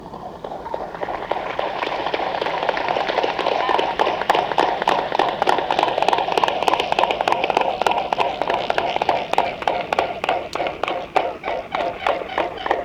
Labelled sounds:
Mute Swan (Cygnus olor)
- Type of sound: flight call
- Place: Arrondissement de Sarrebourg-Château-Salins (near Tarquimpol), Moselle, Grand Est, France
- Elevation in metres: 220
- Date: 2023-02-12 09:00